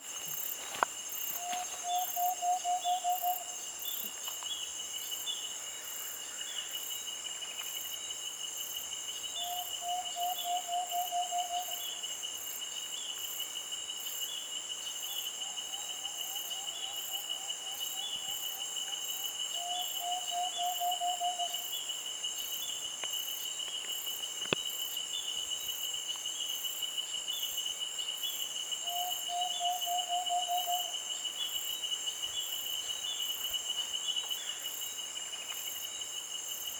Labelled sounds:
Yellow-spotted Barbet (Buccanodon duchaillui)
- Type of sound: call
- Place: Kakum National Park, Ghana
- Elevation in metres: 170
- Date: 2018-04-26 17:30
- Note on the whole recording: Single individual calling at sunset from tree about 15 meters away